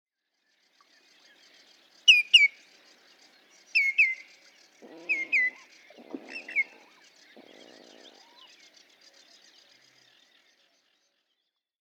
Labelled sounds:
Common Greenshank (Tringa nebularia)
- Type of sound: call
- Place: Sala Municipality, Västmanland County, Sweden
- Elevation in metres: 60
- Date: 2022-06-04 02:30